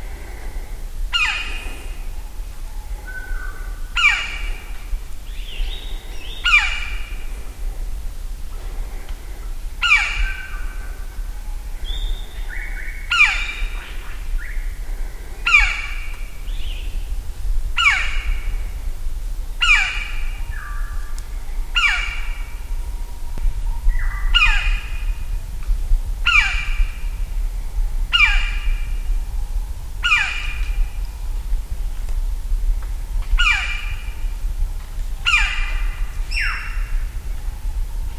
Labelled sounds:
White-bellied Woodpecker (Dryocopus javensis)
- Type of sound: call